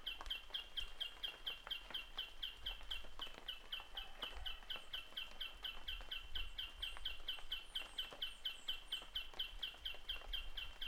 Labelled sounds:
El Oro Tapaculo (Scytalopus robbinsi)